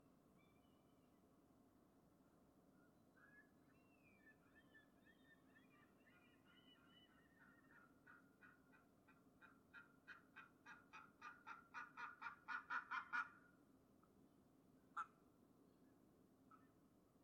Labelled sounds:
Red-throated Loon (Gavia stellata)
- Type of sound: nocturnal flight call
- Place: Arvika, Arvika Municipality, Värmlands län, Sweden
- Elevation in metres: 80
- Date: 2022-06-30 01:00